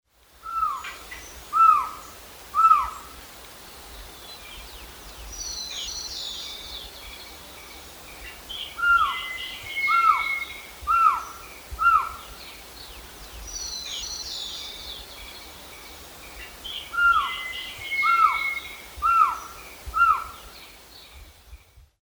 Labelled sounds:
Masked Trogon (Trogon personatus)
- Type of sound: song
- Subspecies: personatus
- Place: Napo: 'Cabañas San Isidro', 1-2 km SW Cosanga, Ecuador
- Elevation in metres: 2050
- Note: Moore et al. 2013: Bird Sounds of Ecuador DVD Second song phrase looped